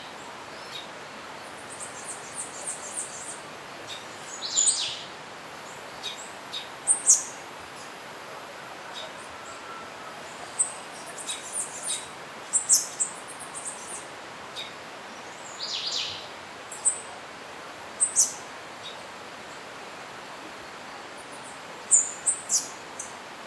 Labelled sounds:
Lemon-rumped Tanager (Ramphocelus icteronotus)